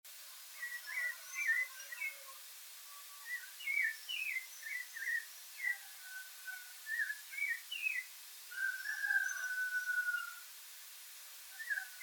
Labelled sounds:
Pale-breasted Thrush (Turdus leucomelas)
- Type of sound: song
- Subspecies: leucomelas
- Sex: male
- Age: adult
- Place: Apolo, Franz Tamayo, La Paz Department, Bolivia
- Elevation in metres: 1400
- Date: 2023-10-26 05:42
- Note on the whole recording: not seen; riparian patch in town